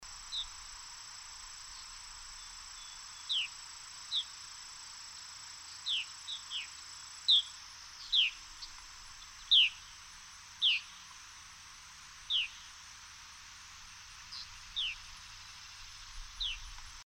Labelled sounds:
Purple Martin (Progne subis)
- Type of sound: call
- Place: Hisle Park, United States
- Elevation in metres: 300
- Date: 2015-07-19 09:00